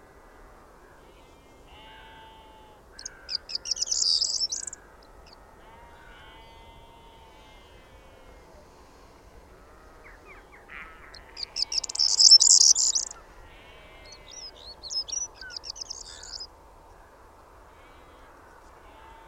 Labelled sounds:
Corn Bunting (Emberiza calandra)
- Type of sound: song